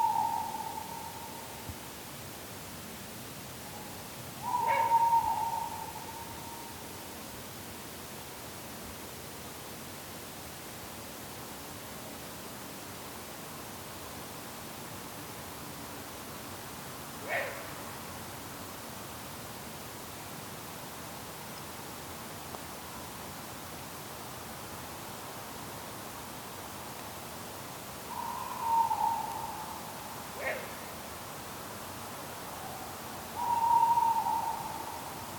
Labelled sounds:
Eurasian Eagle-Owl (Bubo bubo)
- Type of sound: song